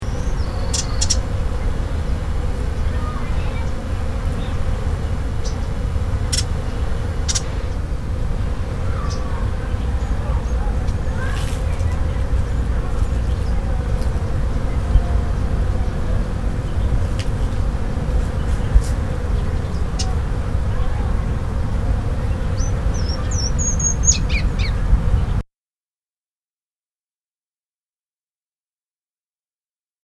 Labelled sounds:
Ruby-crowned Kinglet (Corthylio calendula)
- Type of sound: call, song
- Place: AM Mexico MEX OAX MONTE ALBAN
- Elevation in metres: 1700
- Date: 2010-11-26 8:30